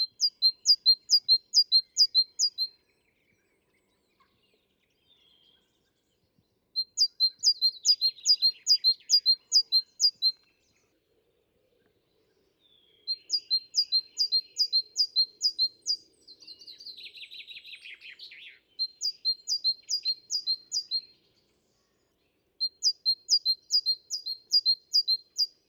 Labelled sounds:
Great Tit (Parus major)
- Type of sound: song